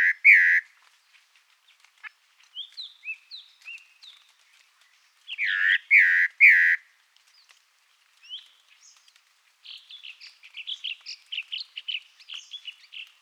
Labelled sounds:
Spot-breasted Parrotbill (Paradoxornis guttaticollis)
- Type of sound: song